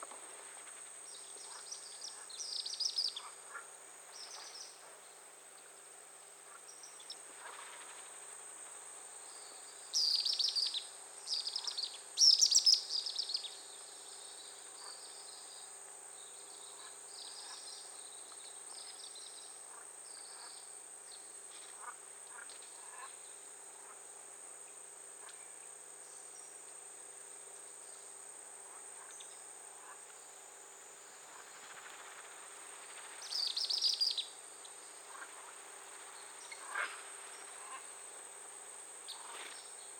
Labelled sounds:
Pale-rumped Swift (Chaetura egregia)
- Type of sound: call, song
- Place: road to Piso Firme, San Ignacio, José Miguel de Velasco, Santa Cruz Department, Bolivia
- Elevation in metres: 220
- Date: 2021-05-19 16:16
- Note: As far we were able to identify the majority of the Swifts were Pale-rumped but there might have been also Grey-rumped amongst them. There was a flock of about 50 birds staying near a small pond